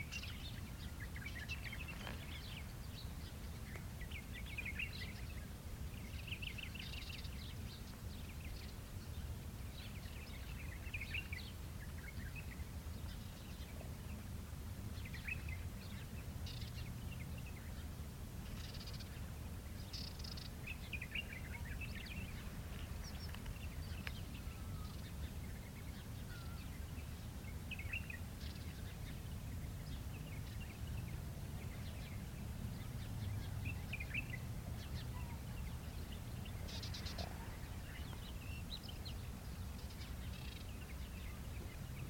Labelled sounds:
Lesser Whitethroat (Curruca curruca)